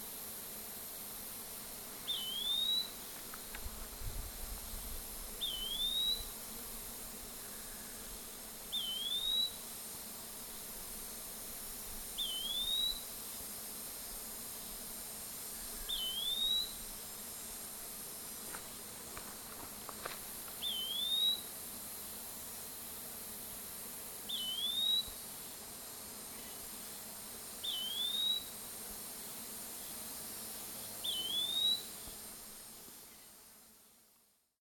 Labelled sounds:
Eastern Wood Pewee (Contopus virens)
- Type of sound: call